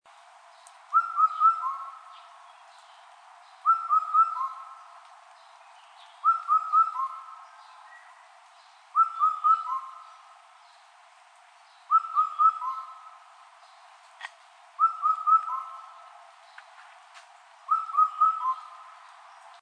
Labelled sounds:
Indian Cuckoo (Cuculus micropterus)
- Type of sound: song
- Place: Shanghai, Shanghai Shi, Haiwan Forest Park, China
- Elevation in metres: 0
- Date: 2012-05-20 09:00